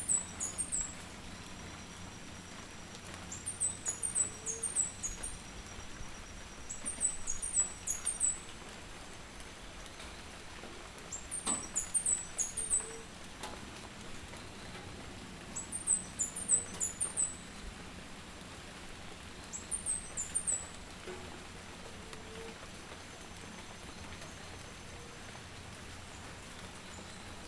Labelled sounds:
Orange-billed Sparrow (Arremon aurantiirostris)
- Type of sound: song